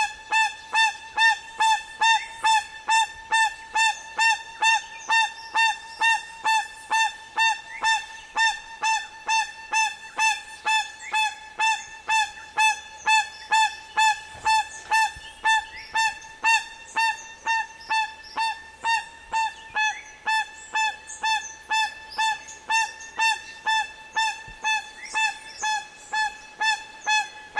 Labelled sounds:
Crested Guan (Penelope purpurascens)
- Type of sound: alarm call